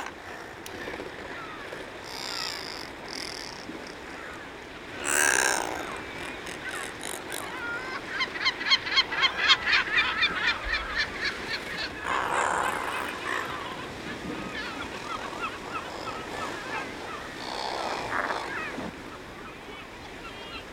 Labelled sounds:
Razorbill (Alca torda)
- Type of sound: call